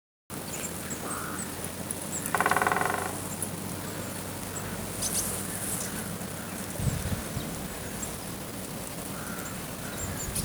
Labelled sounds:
Great Spotted Woodpecker (Dendrocopos major)
- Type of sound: drumming
- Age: adult
- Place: Bratislava, Bratislava IV, Bratislava Region, Slovakia
- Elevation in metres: 140
- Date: 2022-01-26 10:00
- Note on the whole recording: Composed from two recordings from the same place, alluvial forest, no wind